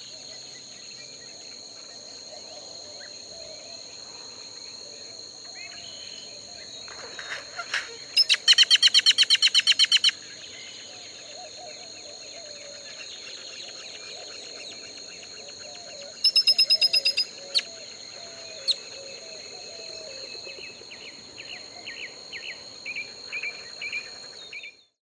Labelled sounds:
Great-tailed Grackle (Quiscalus mexicanus)
- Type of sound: song